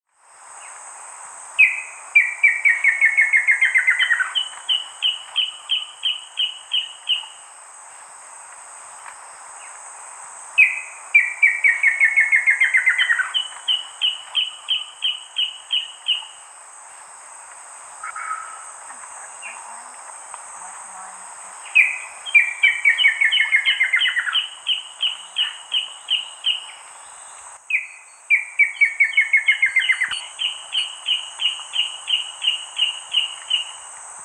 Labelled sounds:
White-lined Antbird (Myrmoborus lophotes)
- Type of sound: song
- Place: Manu Amazonia Lodge, Cuzco, Peru
- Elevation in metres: 200
- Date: 1995-06-29 16:00
- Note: ID certainty 100%. (Archiv. tape 29 side B track 15 seq. A)